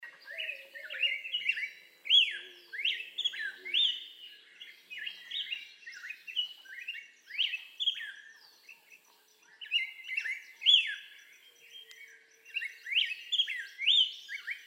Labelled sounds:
Yellow Grosbeak (Pheucticus chrysopeplus)
- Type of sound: dawn song
- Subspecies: dilutus
- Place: Minas Nuevas, Álamos, Sonora, Mexico
- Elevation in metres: 400
- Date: 2018-07-20 05:22
- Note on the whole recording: individual No 1, first recording of it (other is XC445814); Arroyo Aguamarina; not seen; countersinging to Nos 2+